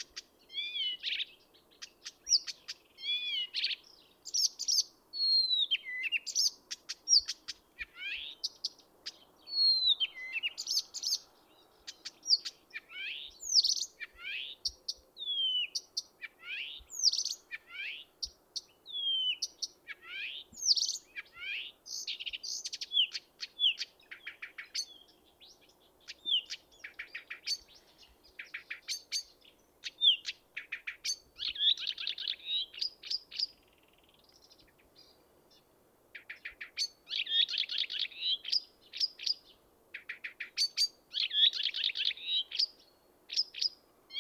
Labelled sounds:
Blyth's Reed Warbler (Acrocephalus dumetorum)
- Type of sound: song